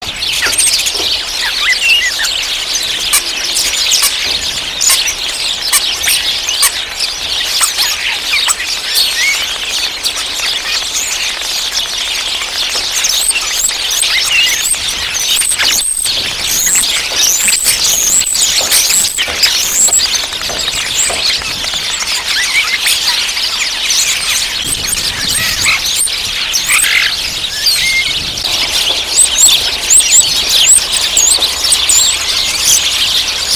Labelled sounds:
Common Starling (Sturnus vulgaris)
- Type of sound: subsong, autumn subsong
- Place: Cheboksary, gorod Cheboksary, Chuvashia, Russian Federation
- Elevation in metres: 140
- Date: 2013-10-26 09:30